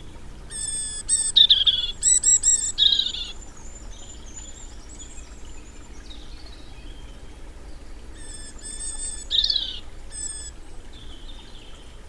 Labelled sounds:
European Robin (Erithacus rubecula)
- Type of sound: song